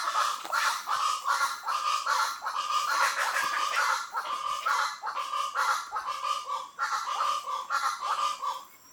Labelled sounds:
Little Chachalaca (Ortalis motmot)
- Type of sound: song
- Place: Mari Mari, Presidente Figueiredo, Amazonas, Brazil
- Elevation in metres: 160
- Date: 2020-12-24 15:00